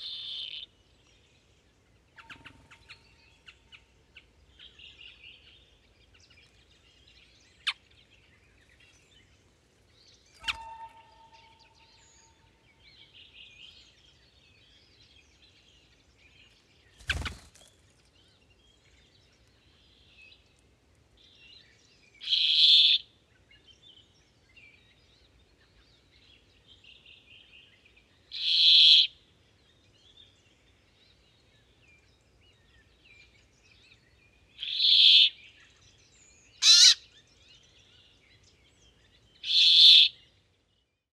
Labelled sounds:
Brambling (Fringilla montifringilla)